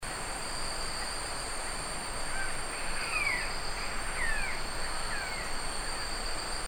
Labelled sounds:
Raffles's Malkoha (Rhinortha chlorophaea)
- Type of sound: call
- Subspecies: chlorophaea
- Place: Ulu Mudah, Kedah (nr Earth Lodge), Malaysia
- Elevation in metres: 125
- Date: 2011-11-13 12:10